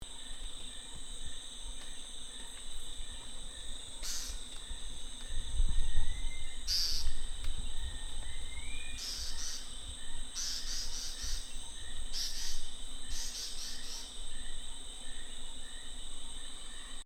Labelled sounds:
Red-bellied Paradise Flycatcher (Terpsiphone rufiventer)
- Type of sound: call
- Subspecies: neumanni
- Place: Chimpanzee Camp, Korup National Park, Cameroon
- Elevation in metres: 160
- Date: 2015-03-09 14:00
- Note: Calling birds that flew into the mic while recording XC263460. Feeding in midstory of primary forest near creek